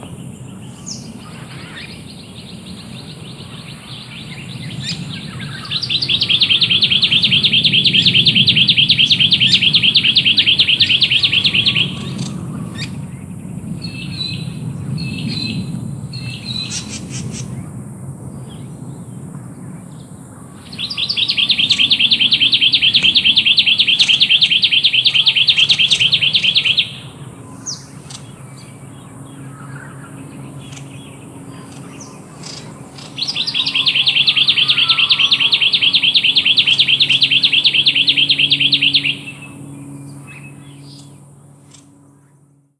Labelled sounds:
White-winged Triller (Lalage tricolor)
- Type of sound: song